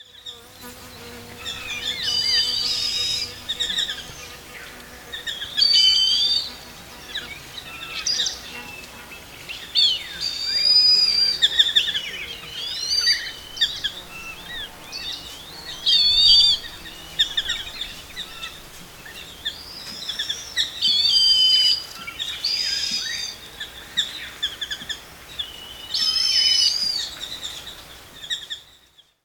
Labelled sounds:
White-throated Laughingthrush (Pterorhinus albogularis)
- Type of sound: call
- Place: Rasuwa (near Chandanbari), Bagmati, Central Region, Nepal
- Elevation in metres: 2100
- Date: 2013-03-05 10:30